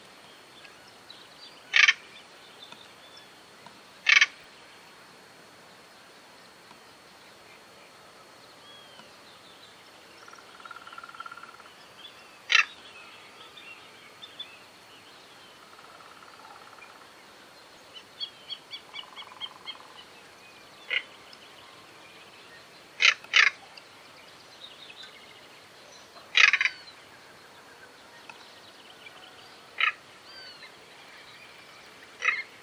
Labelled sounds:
Crested Caracara (Caracara plancus)
- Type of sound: song